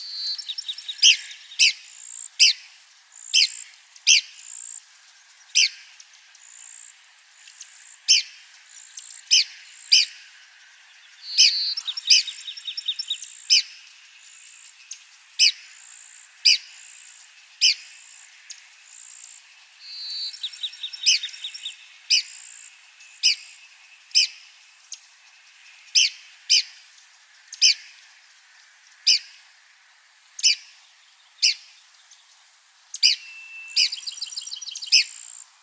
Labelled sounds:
Red-cockaded Woodpecker (Leuconotopicus borealis)
- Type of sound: call
- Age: adult
- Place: Sebastian River Preserve, Brevard County, Florida, United States
- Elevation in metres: 10
- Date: 2022-03-10 8:12
- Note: 2 birds foraging on a long leaf pine in pine/prairie habitat. Same birds as XC712994